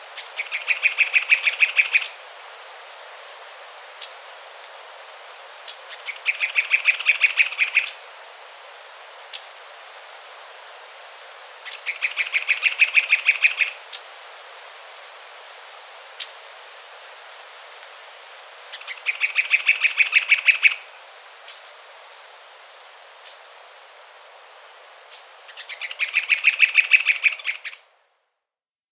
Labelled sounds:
White-collared Foliage-gleaner (Anabazenops fuscus)
- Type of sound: song